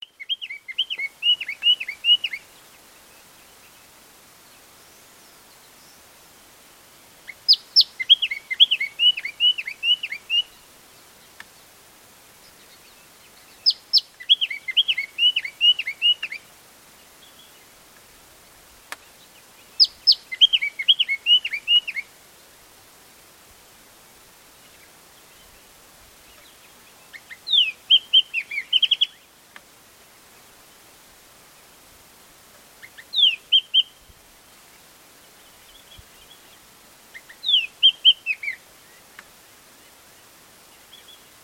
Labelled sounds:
Chestnut-vented Warbler (Curruca subcoerulea)
- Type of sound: song
- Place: Graaff-Reinet, Western District, Eastern Cape, South Africa
- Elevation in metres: 800
- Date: 2019-02-25 07:30